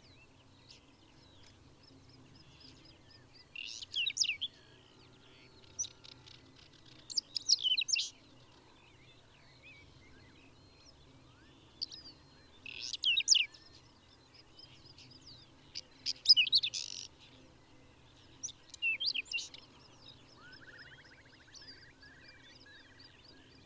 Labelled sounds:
Whinchat (Saxicola rubetra)
- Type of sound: song